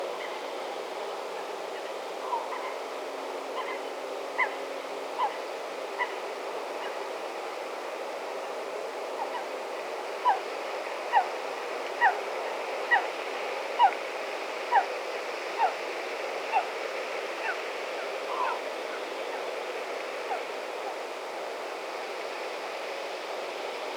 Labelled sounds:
Eurasian Bittern (Botaurus stellaris)
- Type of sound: nocturnal flight call
- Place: Amsterdam, Amsterdam, Noord-Holland, Netherlands
- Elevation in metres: 0
- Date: 2020-09-08 02:37
- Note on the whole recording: [Edit] identified as a Eurasian Bittern by Ireneusz Oleksik. [/edit] Passing bird night recording, three calls. (00:02 s, 00:17 s, 00:52 s). Last call is loudest. Sonogram shape similates Little Bittern, lower frequency however. Any id? Location: suburban area between waterfront and lakeside and park. High-pass filter was used, volume added